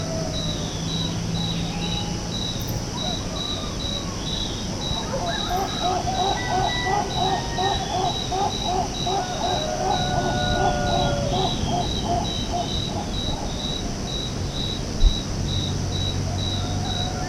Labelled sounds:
Rufescent Tiger Heron (Tigrisoma lineatum)
- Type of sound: song
- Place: Carlos Pellegrini, Corrientes, Argentina
- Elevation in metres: 70
- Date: 2017-03-31 06:30
- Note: De noche. Antes del amanecer. Muchos grillos. At night. Before dawn. Many crickets